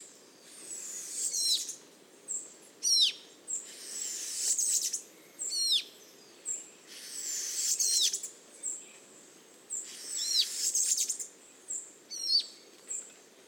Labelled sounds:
Bananaquit (Coereba flaveola)
- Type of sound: song
- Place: Edmond Forest Reserve, St Lucia
- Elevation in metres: 420
- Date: 2005-07-09 14:30